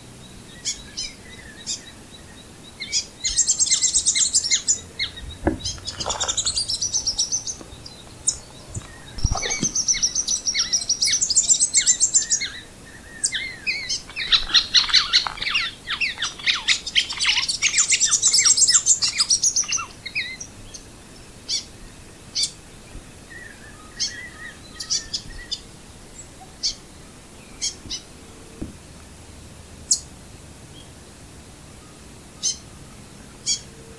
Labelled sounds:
Guira Tanager (Hemithraupis guira)
- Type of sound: song